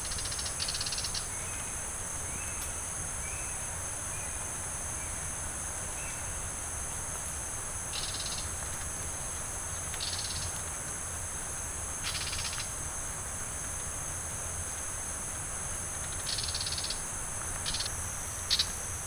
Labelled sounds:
Bay Wren (Cantorchilus nigricapillus)